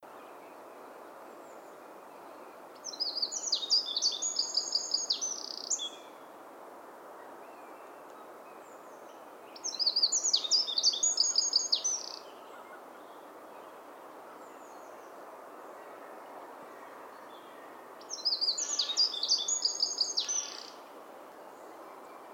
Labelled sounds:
Eurasian Wren (Troglodytes troglodytes)
- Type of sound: song
- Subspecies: troglodytes
- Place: Lexmond, Vijfheerenlanden, Zuid-Holland, Netherlands
- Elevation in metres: 0
- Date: 2020-02-21 08:20